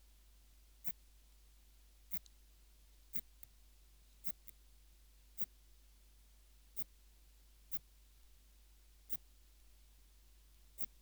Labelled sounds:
Sickle-bearing Bush-cricket (Phaneroptera falcata)